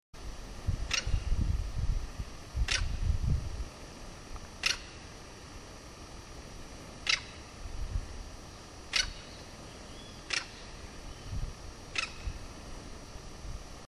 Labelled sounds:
Crested Caracara (Caracara plancus)
- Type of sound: call
- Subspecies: plancus
- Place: El Soldado, Lavalleja, Uruguay
- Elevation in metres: 00
- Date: 2007-11-12 9:40